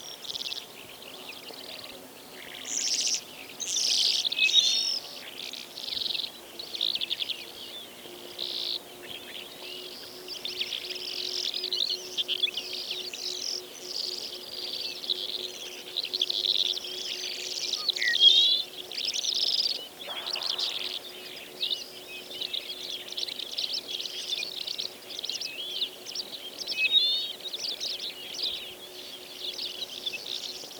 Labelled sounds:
Dupont's Lark (Chersophilus duponti)
- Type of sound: song